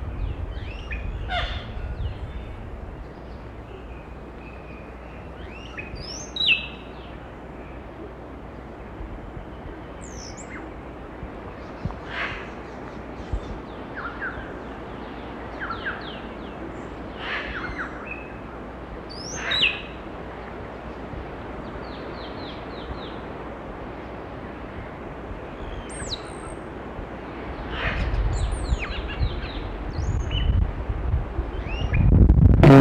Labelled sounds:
Polynesian Starling (Aplonis tabuensis)
- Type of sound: song